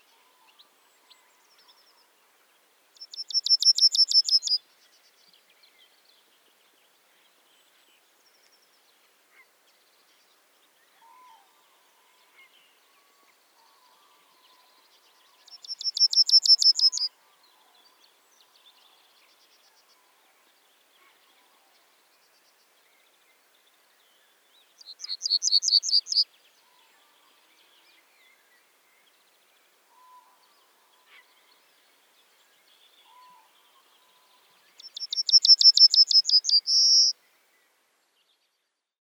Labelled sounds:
Yellowhammer (Emberiza citrinella)
- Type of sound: song